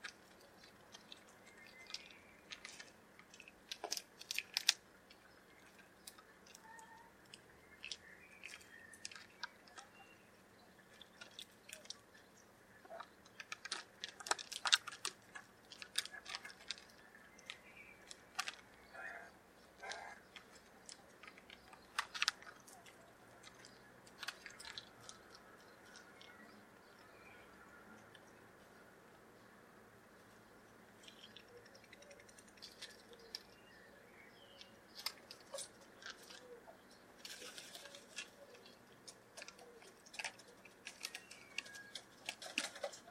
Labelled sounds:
Hooded Crow (Corvus cornix)